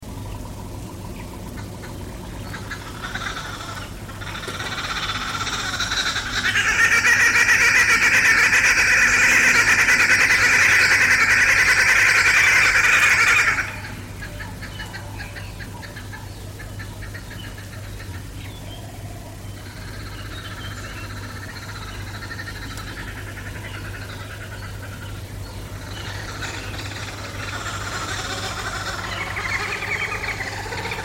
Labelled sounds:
Green Wood Hoopoe (Phoeniculus purpureus)
- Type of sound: call
- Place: Hoedspruit, South Africa
- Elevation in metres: 550
- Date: 2020-04-12 06:30